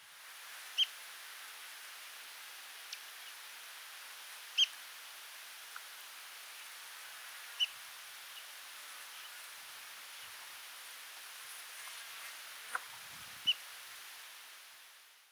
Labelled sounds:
Senegal Eremomela (Eremomela pusilla)
- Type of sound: call
- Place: Lompoul, Louga Region, Senegal
- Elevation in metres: 20
- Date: 2017-01-04 09:30
- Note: Contact calls by 1 or 2 birds